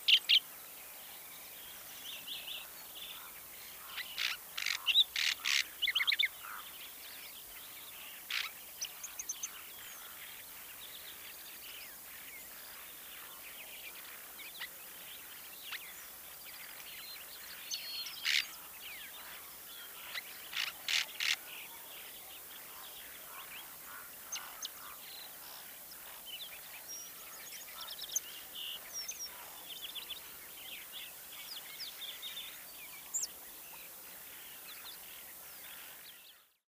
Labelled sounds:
Lark Sparrow (Chondestes grammacus)